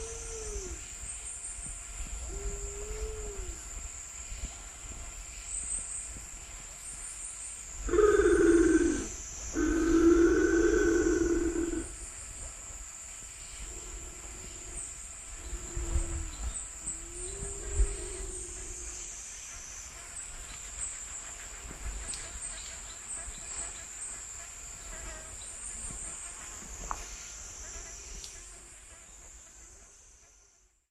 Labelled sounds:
Japanese Wood Pigeon (Columba janthina)